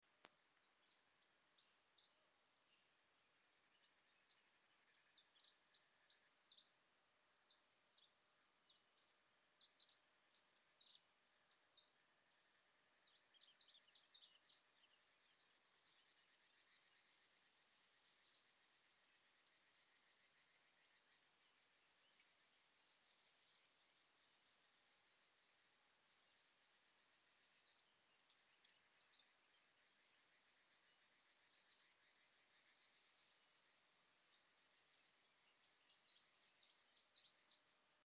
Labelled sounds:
Rufous-faced Warbler (Abroscopus albogularis)
- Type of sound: song
- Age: adult
- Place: 天目山, Hangzhou, Zhejiang, China
- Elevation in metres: 1100
- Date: 2023-05-02 07:25